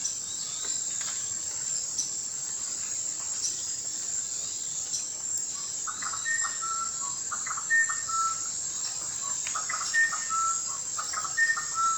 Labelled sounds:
Song Wren (Cyphorhinus phaeocephalus)
- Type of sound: song
- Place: Pipeline Road, Soberania National Park, Panama
- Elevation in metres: 70
- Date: 2020-07-11 07:32
- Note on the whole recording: Background has some creek noise and occasional snaps from dripping rain on leaves